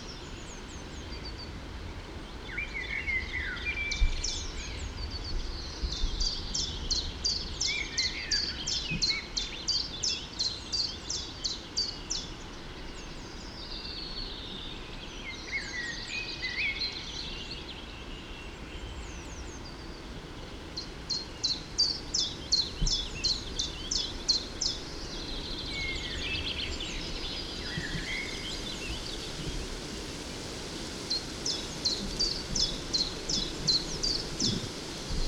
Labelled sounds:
Common Chiffchaff (Phylloscopus collybita)
- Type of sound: song